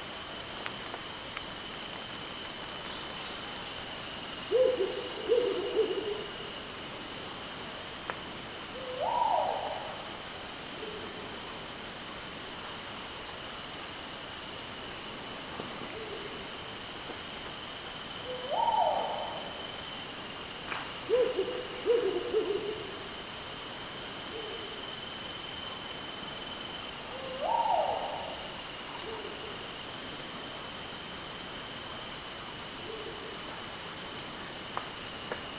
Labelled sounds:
African Wood Owl (Strix woodfordii)
- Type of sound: call